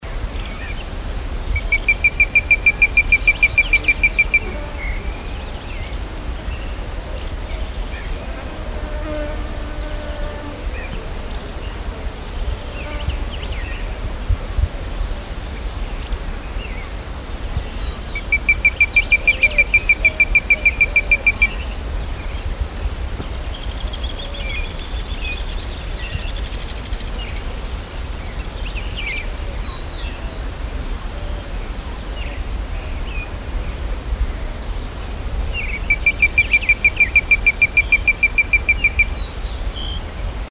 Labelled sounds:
Olive-crowned Crescentchest (Melanopareia maximiliani)
- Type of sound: song
- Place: Santiago del Estero: 2 km S Destacamento El Guayacán, PN Copo, Argentina
- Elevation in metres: 176
- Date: 2021-11-13 18:36
- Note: grassy patch with scattered bushes